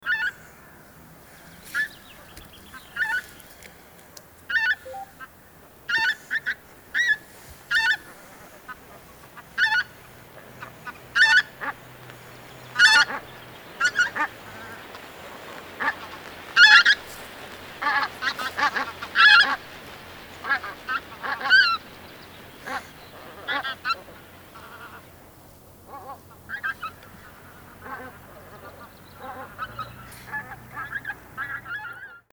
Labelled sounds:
Pink-footed Goose (Anser brachyrhynchus)
- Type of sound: flight call
- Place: Stange, Hedmark, Norway
- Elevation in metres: 150
- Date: 2013-04-20 13:30
- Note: Wing sounds from some experts in air plowing